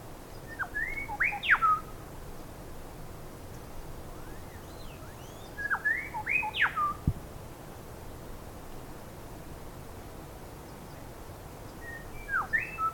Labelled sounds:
Whiskered Wren (Pheugopedius mystacalis)